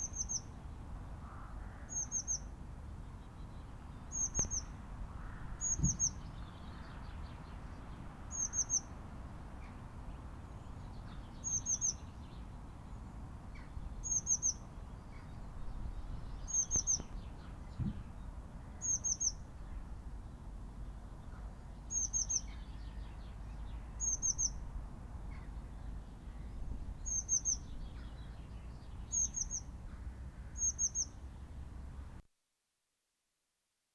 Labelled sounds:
Eurasian Blue Tit (Cyanistes caeruleus)
- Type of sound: call